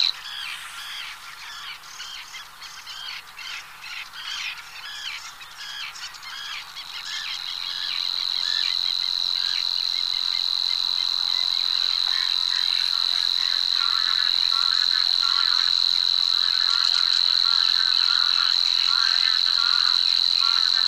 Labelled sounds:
Savi's Warbler (Locustella luscinioides)
- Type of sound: song